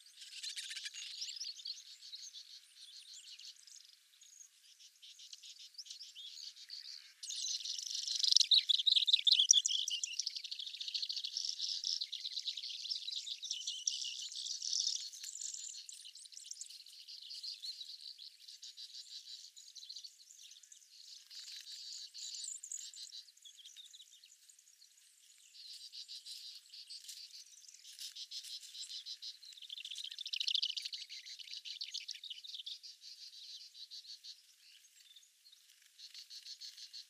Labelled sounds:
Brewer's Sparrow (Spizella breweri)
- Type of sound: song